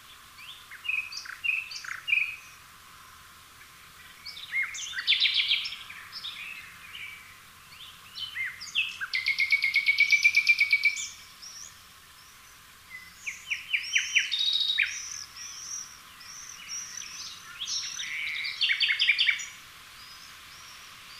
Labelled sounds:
Common Nightingale (Luscinia megarhynchos)
- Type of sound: song